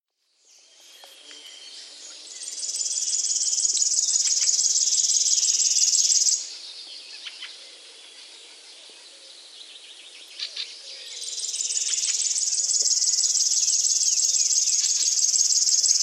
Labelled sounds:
River Warbler (Locustella fluviatilis)
- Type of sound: song
- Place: Kirkkolammi, Sippola, Kouvola, Kymenlaakso, Finland
- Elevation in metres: 40
- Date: 2020-06-06 05:50